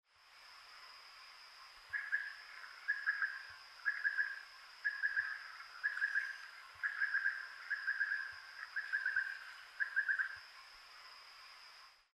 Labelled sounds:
Speckled Tinkerbird (Pogoniulus scolopaceus)
- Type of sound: song
- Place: Buhoma, Bwindi Impenetrable Forest, Uganda
- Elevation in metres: 1500
- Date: 2015-03-01 09:04